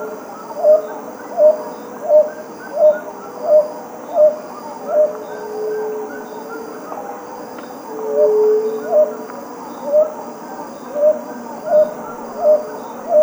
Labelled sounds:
Plain-breasted Ground Dove (Columbina minuta)
- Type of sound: canto
- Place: Área 8 - Consultoria Terracal, Guadalupe-PI, Piauí, Brazil
- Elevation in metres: 140
- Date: 2015-03-21 06:35
- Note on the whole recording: habitat:Cerrado/Caatinga; recorder:Sony PCM-M10; microphone:Não; volume setting:8.; weather:Nublado